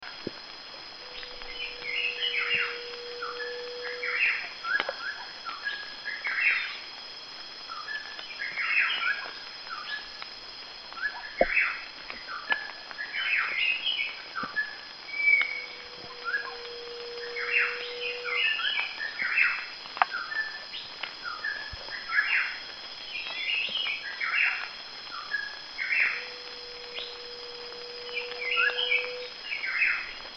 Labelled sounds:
Buff-spotted Flufftail (Sarothrura elegans)
- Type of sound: song
- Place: Marutswa Forest, Bulwer, KwaZulu-Natal, South Africa
- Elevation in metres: 1500
- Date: 2018-12-26 06:38